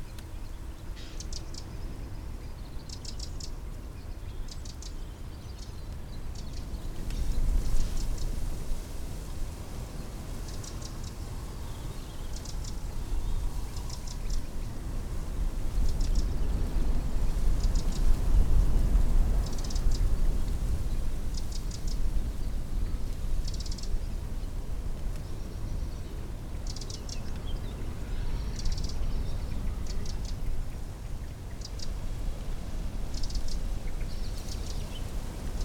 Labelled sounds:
Eurasian Wren (Troglodytes troglodytes)
- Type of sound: call